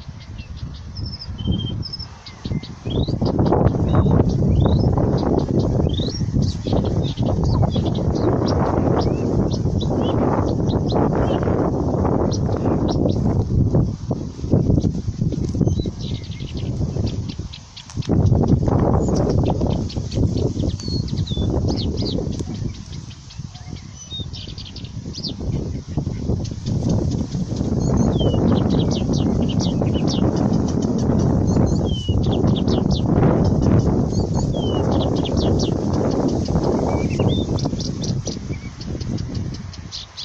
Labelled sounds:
Blyth's Reed Warbler (Acrocephalus dumetorum)
- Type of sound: song